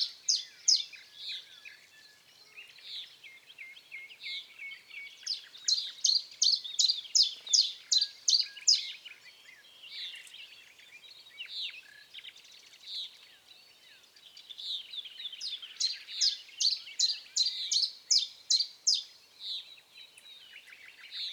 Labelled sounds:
Common Chiffchaff (Phylloscopus collybita)
- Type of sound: song